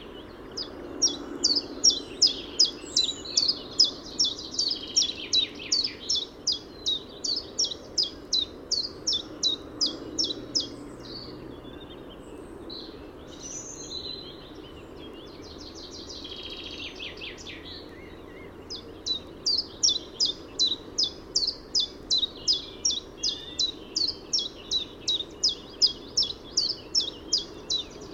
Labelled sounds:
Common Chiffchaff (Phylloscopus collybita)
- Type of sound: song